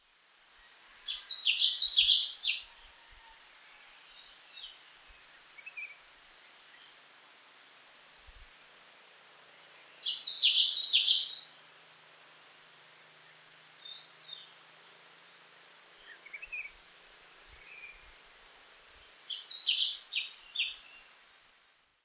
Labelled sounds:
Orange-bellied Leafbird (Chloropsis hardwickii)
- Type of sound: song
- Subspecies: hardwickii
- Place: Phôngsali (track west of Phou Fa), Phongsali, Laos
- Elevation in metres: 1400
- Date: 2023-11-25 09:00
- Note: Not seen so not 100% certain, but corresponds to this species which is present here (and seen the following day in same area)